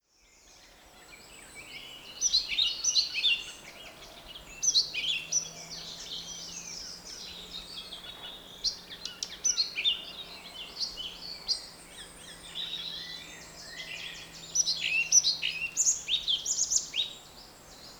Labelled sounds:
Atlas Pied Flycatcher (Ficedula speculigera)
- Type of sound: call, song
- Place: Ain Draham, Jendouba, Tunisia
- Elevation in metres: 650
- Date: 2015-05-13 08:00